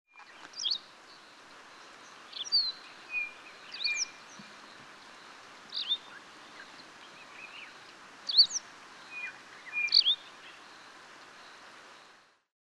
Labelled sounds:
Plain-backed Pipit (Anthus leucophrys)
- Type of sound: song
- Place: Mutinondo Wilderness area, Northern Province, Zambia
- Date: 2016-09-13 16:30